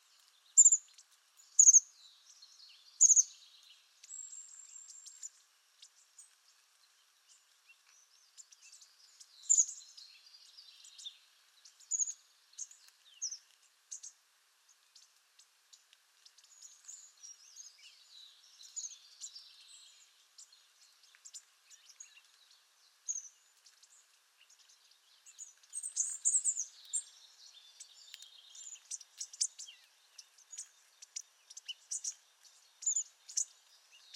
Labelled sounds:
American Bushtit (Psaltriparus minimus)
- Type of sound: call